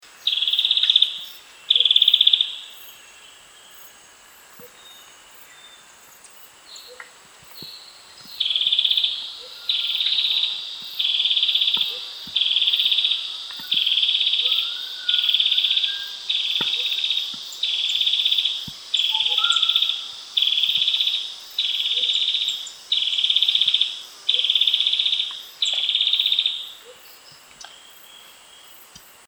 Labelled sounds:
Black-capped Apalis (Apalis nigriceps)
- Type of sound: song
- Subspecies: nigriceps
- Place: Ankasa NR, Ghana
- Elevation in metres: 100
- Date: 2016-04-10